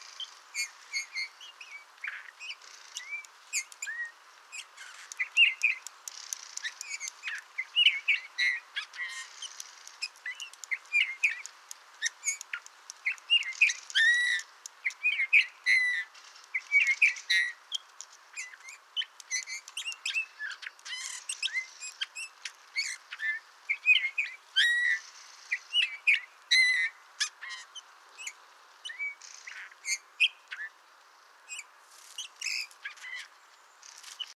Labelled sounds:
Eurasian Bullfinch (Pyrrhula pyrrhula)
- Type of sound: song